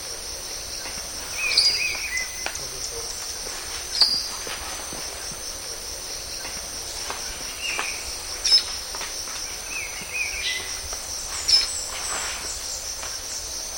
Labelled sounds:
Coleto (Sarcops calvus)
- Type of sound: song
- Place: PICOP, Bislig, Mindanao, Philippines
- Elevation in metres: 160
- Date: 2015-01-25 07:30